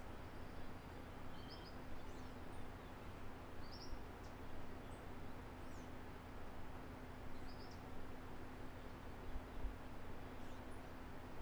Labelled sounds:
Amazonian Umbrellabird (Cephalopterus ornatus)
- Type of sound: song